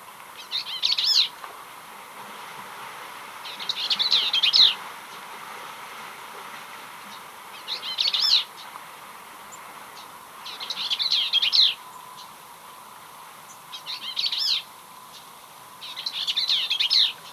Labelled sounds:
Bell's Vireo (Vireo bellii)
- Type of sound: song